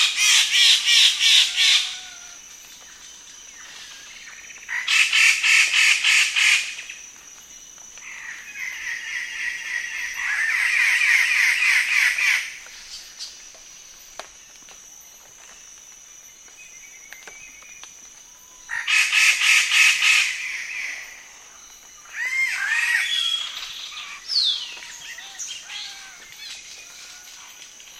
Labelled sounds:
Standardwing (Semioptera wallacii)